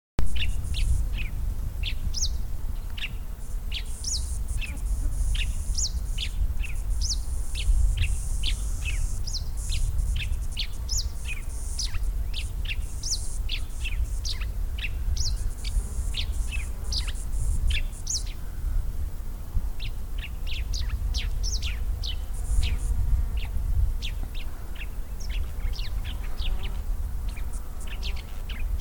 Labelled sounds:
Yellow-throated Sparrow (Gymnoris xanthocollis)
- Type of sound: aberrant, song
- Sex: male
- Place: Zir Haneft, Orvim Stream, Israel
- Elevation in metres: 550
- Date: 2022-07-01 09:00
- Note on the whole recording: up to 10 families discovered in the area, first to Israel as breeder, up-to-date known as vagrant with total of 8 random observations